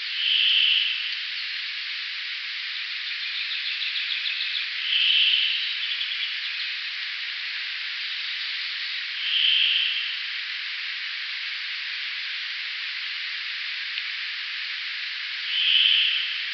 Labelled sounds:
Brambling (Fringilla montifringilla)
- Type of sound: call